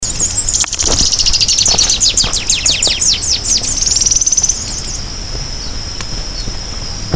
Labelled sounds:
Yellow-headed Brushfinch (Atlapetes flaviceps)
- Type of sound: call
- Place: Libano, Tolima, Colombia
- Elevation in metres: 1730
- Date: 2013-02-20 17:15